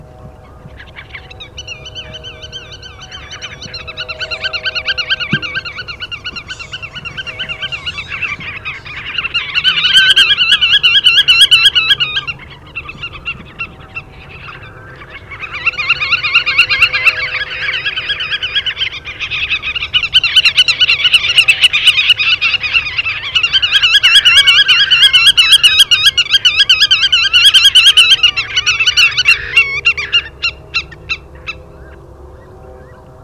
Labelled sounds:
Black-tailed Godwit (Limosa limosa)
- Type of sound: call
- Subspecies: limosa
- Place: Montfoort, Montfoort, Utrecht, Netherlands
- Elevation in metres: 0
- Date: 2021-04-08 20:45